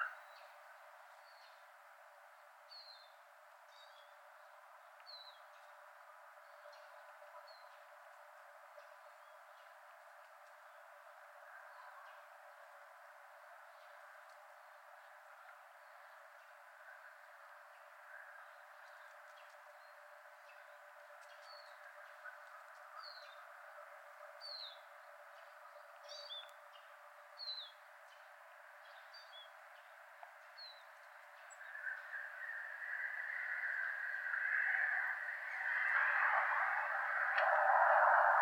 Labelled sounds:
Carrion Crow (Corvus corone)
- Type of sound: call